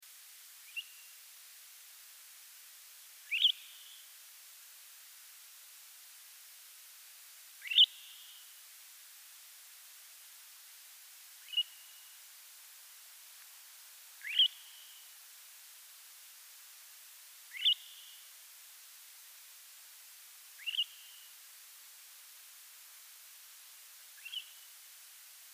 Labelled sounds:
LeConte's Thrasher (Toxostoma lecontei)
- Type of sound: call
- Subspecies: arenicola
- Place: N of Laguna Manuela, Ensenada, Baja California, Mexico
- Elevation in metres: 10
- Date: 2021-04-22 06:07